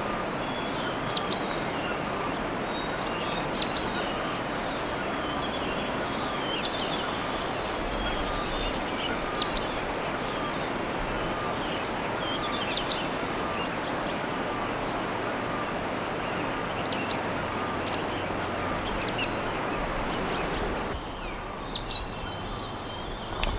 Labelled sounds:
Cinereous Tit (Parus cinereus)
- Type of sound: song